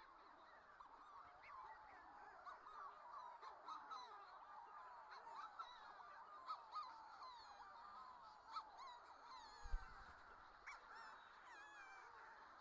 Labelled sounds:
Manx Shearwater (Puffinus puffinus)